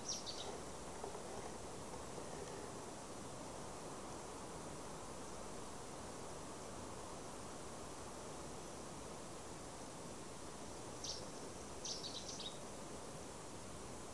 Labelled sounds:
Cetti's Warbler (Cettia cetti)
- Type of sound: song